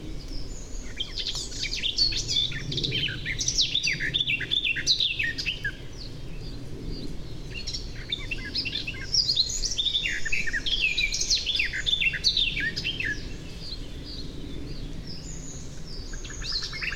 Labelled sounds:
Garden Warbler (Sylvia borin)
- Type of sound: song
- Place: Kvallåkragölen, Karlshamn Municipality, Blekinge län, Sweden
- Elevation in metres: 30
- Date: 2016-05-28 11:35